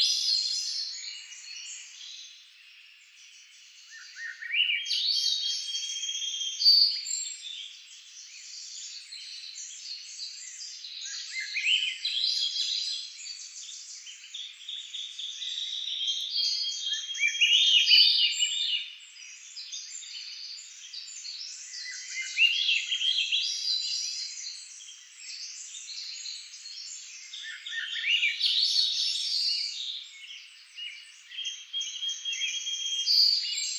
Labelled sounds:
Swainson's Thrush (Catharus ustulatus)
- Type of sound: song